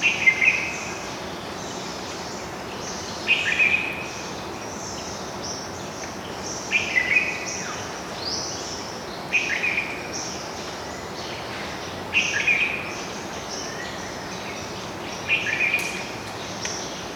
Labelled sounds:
Red-vented Bulbul (Pycnonotus cafer)
- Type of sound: song